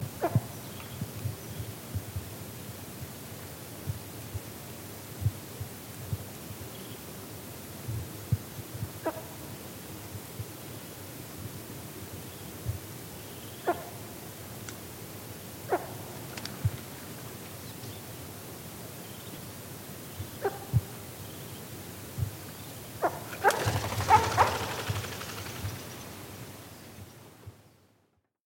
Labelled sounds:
Black Grouse (Lyrurus tetrix)
- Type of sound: alarm call
- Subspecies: tetrix
- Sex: female
- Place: Grünenbergpass, Bern, Switzerland
- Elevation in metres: 1600
- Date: 2016-12-07 14:30
- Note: female calling, sitting low down in a fir tree before flying off